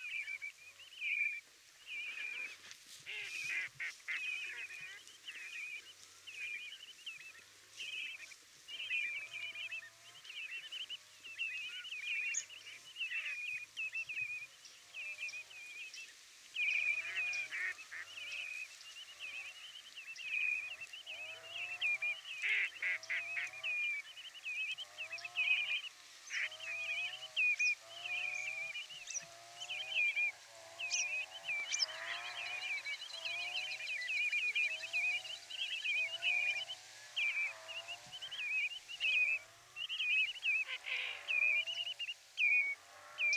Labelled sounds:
Common Redshank (Tringa totanus)
- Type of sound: flight call